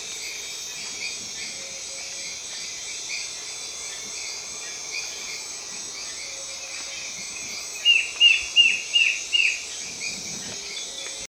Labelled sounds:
Black-headed Antbird (Percnostola rufifrons)
- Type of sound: song